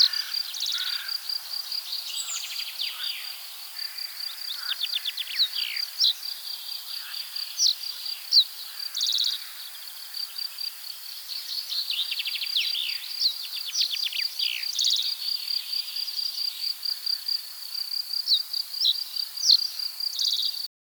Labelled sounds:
Common Reed Bunting (Emberiza schoeniclus)
- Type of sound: song